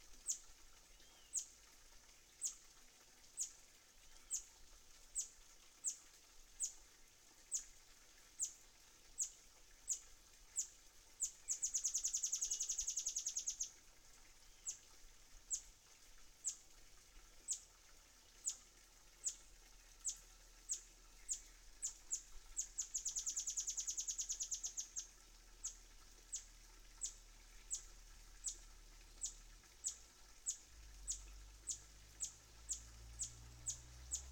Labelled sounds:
Scaly-breasted Cupwing (Pnoepyga albiventer)
- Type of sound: alarm call, call
- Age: adult
- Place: Thal, Pithoragarh, Uttarakhand, India
- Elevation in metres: 850
- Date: 2019-11-25 12:30